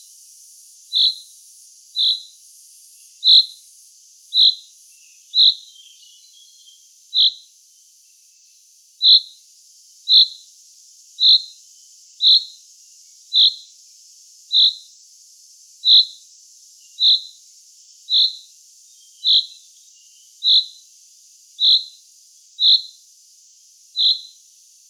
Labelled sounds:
Common Chaffinch (Fringilla coelebs)
- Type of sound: call
- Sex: male
- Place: Lago di Perotto, Magliano in Toscana, Grosseto, Italy
- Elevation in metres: 70
- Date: 2008-07-05 08:30